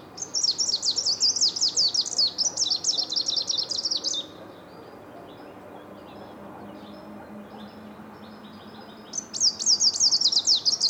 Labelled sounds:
Greenish Warbler (Phylloscopus trochiloides)
- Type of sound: song